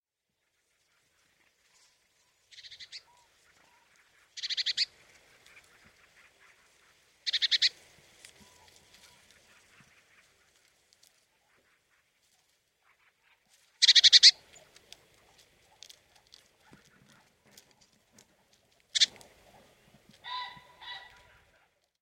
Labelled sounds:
Azure Tit (Cyanistes cyanus)
- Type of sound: call
- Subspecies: yenisseensis
- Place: Muraviovka Park, Russian Federation
- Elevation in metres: 120
- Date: 2016-04-16 05:36